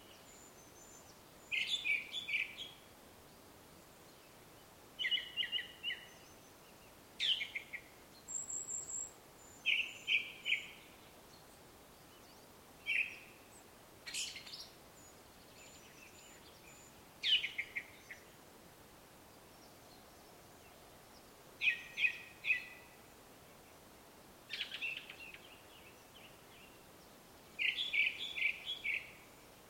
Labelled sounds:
Ring Ouzel (Turdus torquatus)
- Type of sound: song